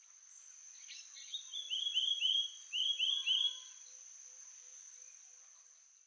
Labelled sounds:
Rufous-vented Paradise Flycatcher (Terpsiphone rufocinerea)
- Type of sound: song
- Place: Symphonies Naturelles, Kinshasa, Congo (Democratic Republic)
- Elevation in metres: 300
- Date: 2016-06-04 09:30